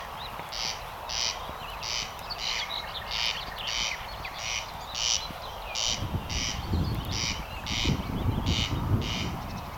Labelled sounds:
Corn Crake (Crex crex)
- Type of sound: song
- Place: Fågelmärkningen Gävle, Gävleborgs län, Sweden
- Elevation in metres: 0
- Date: 2021-06-01 06:30